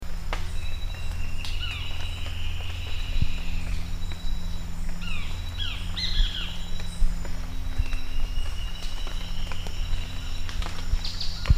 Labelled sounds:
Dusky-chested Flycatcher (Myiozetetes luteiventris)
- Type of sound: song
- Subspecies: luteiventris
- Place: Fazenda Marandu, Juína, Mato Grosso, Brazil
- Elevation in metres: 320
- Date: 2012-01-17 08:00